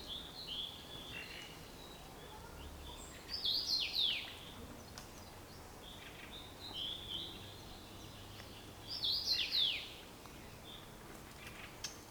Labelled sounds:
Common Rosefinch (Carpodacus erythrinus)
- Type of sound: song